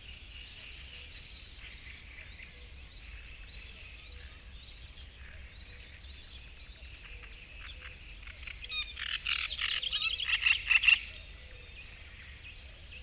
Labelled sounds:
Marsh Frog (Pelophylax ridibundus)
- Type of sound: advertisement call